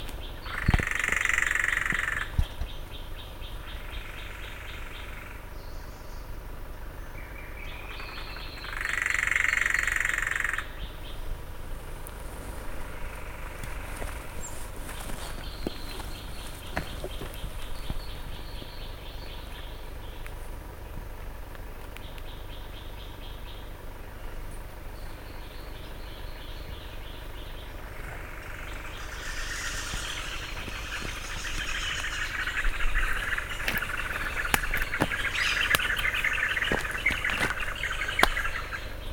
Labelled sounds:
White-headed Wood Hoopoe (Phoeniculus bollei)
- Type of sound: call
- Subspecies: jacksoni
- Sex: male
- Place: Castle Lodge Mount Kenya, Kenya
- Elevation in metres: 2100
- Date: 2023-04-05 08:00